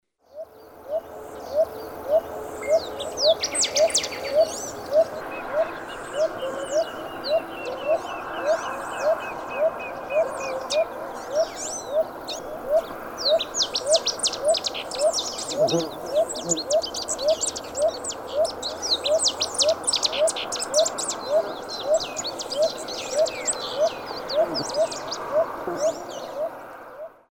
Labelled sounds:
Plain-breasted Ground Dove (Columbina minuta)
- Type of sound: duet
- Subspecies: amazilia
- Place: Guayas: Laguna El Canclón, Ecuador
- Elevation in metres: 10